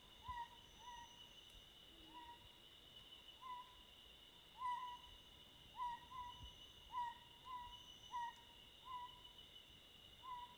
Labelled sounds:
Sao Tome Scops Owl (Otus hartlaubi)